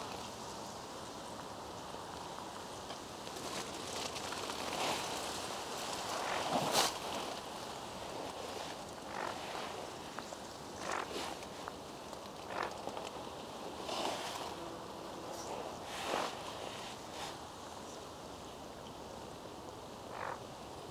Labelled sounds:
Eurasian Wigeon (Mareca penelope)
- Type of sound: call